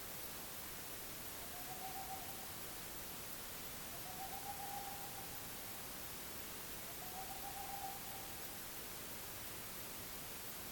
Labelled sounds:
Boreal Owl (Aegolius funereus)